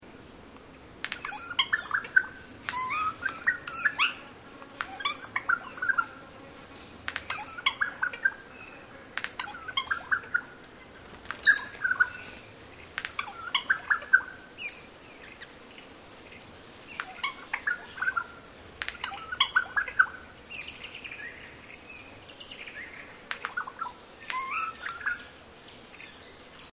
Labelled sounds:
Regent Honeyeater (Anthochaera phrygia)
- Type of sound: song
- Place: Capertee River, Capertee Valley, NSW, Australia
- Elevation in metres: 327
- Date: 2008-07-22 12:02
- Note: typical phrases for 2008, NB different to 1997. Currently often named Anthochaera phrygia